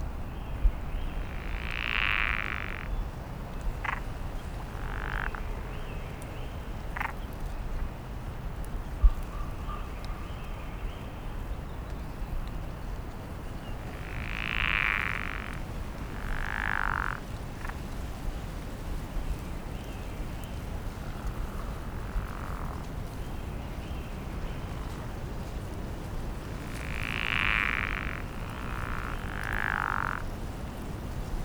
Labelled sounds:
Pickerel Frog (Lithobates palustris)
- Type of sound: advertisement call
- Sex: male
- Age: adult
- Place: GWNF, Bealer's Ferry Pond, Page County, Virginia, United States
- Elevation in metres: 200
- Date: 2024-03-28 12:12